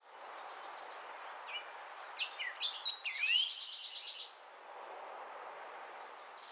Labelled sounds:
Olivaceous Saltator (Saltator olivascens)
- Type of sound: call
- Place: Santa Marta, Magdalena, Colombia
- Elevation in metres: 10
- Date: 2017-10-01 06:00